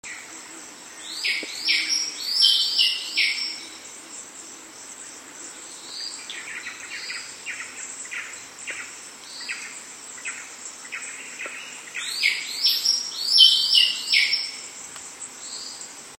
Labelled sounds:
Cinnamon-vented Piha (Lipaugus lanioides)
- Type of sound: song
- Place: Paratí. Patrimônio, Brazil
- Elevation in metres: 50
- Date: 2001-10-25 15:33
- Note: humid coastal forest